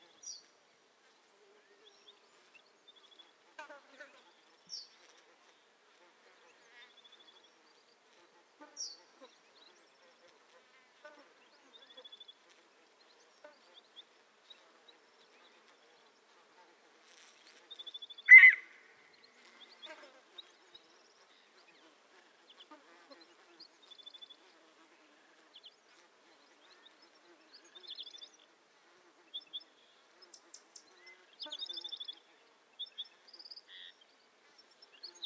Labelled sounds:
Scaled Quail (Callipepla squamata)